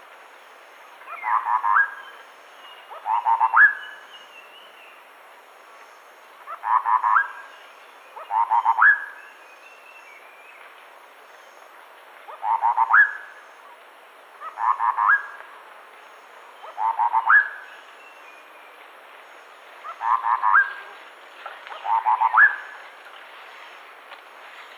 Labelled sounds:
White-browed Scimitar Babbler (Pomatorhinus schisticeps)